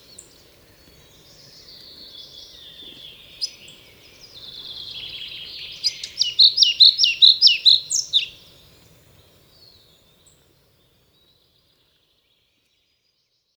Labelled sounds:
European Pied Flycatcher (Ficedula hypoleuca)
- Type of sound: song